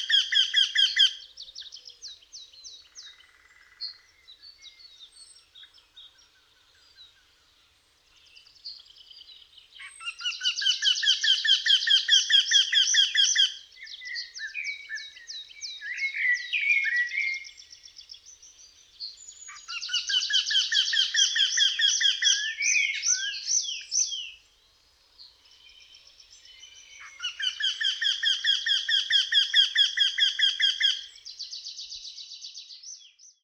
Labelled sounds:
Eurasian Wryneck (Jynx torquilla)